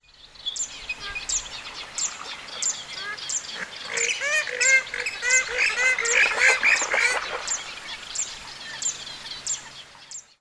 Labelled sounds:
Western Swamphen (Porphyrio porphyrio)
- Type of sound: call
- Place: Marjal dels Moros (Sagunt), Valencia, Comunidad Valenciana, Spain
- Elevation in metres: 0
- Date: 2020-06-11 11:17
- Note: Grabado en una zona inundada con isletas de carrizal y Tamarix